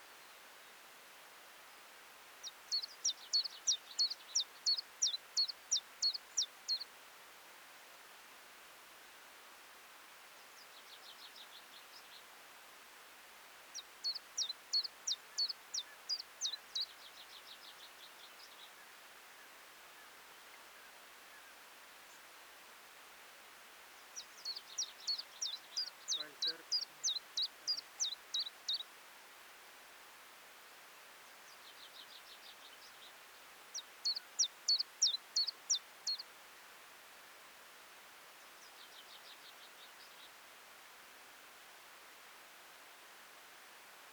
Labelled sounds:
Common Chiffchaff (Phylloscopus collybita)
- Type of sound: song